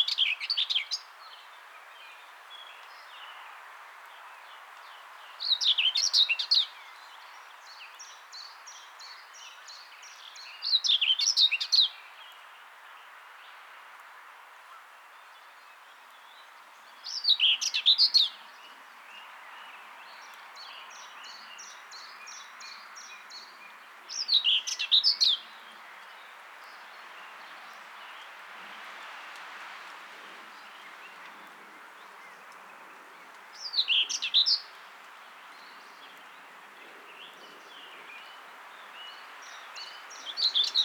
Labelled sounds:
Common Whitethroat (Curruca communis)
- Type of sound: song